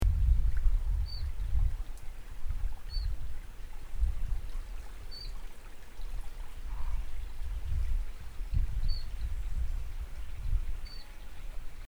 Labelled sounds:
Common Chiffchaff (Phylloscopus collybita)
- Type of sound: call
- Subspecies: tristis
- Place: Swinister (near Sandwick), Shetland Islands, Scotland, United Kingdom
- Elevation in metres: 30
- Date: 2021-09-06 09:00